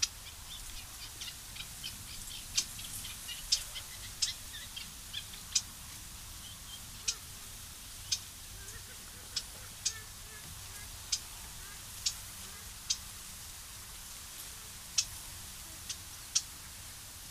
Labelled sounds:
African Reed Warbler (Acrocephalus baeticatus)